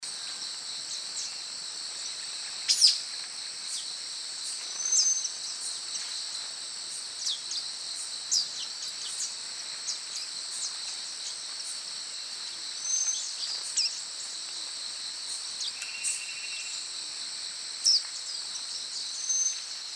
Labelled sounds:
McGregor's Cuckooshrike (Malindangia mcgregori)
- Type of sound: call, song
- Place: New Bataan, Compostela Valley, Davao Region, Philippines
- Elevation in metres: 1200
- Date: 2020-02-15 07:44